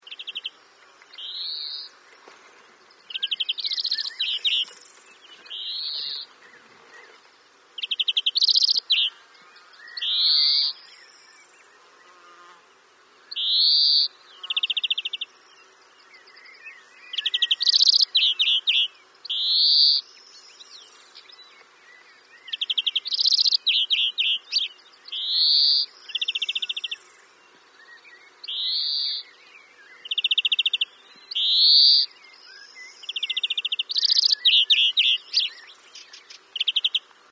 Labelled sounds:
European Greenfinch (Chloris chloris)
- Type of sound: song
- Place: Bellaguarda, Les Garrigues, Catalunya, Spain
- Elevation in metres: 650
- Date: 2014-04-15 20:01
- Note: Male perched on a dead tree